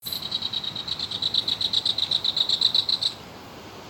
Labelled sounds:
Forest Kingfisher (Todiramphus macleayii)
- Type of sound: call
- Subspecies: macleayii
- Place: Moth Block (Casuarina Coastal Reserve Land Care Group) (near Tiwi), Darwin Municipality, Northern Territory, Australia
- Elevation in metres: 10
- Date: 2021-10-08 07:35